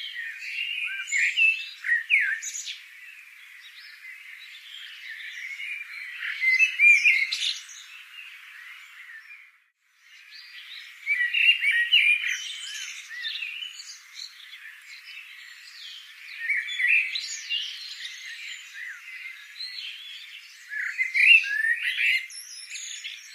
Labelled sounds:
Common Blackbird (Turdus merula)
- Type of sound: song